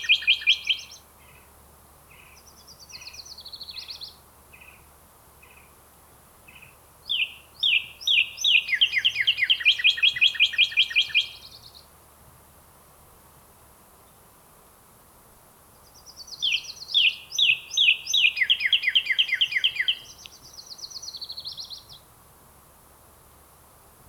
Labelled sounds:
Northern Cardinal (Cardinalis cardinalis)
- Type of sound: song